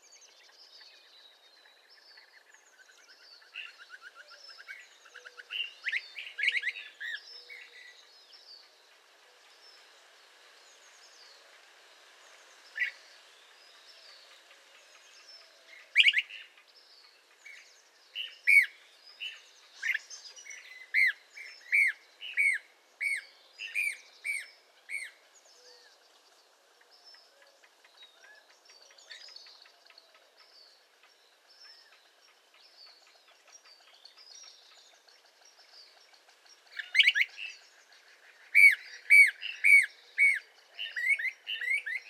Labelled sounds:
Brown-crested Flycatcher (Myiarchus tyrannulus)